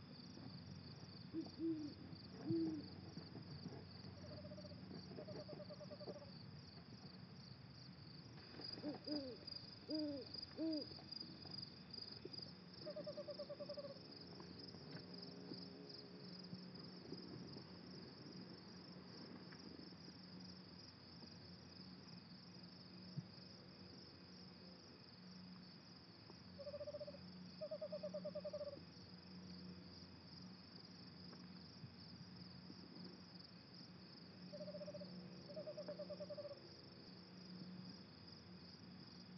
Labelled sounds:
Western Screech Owl (Megascops kennicottii)
- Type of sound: song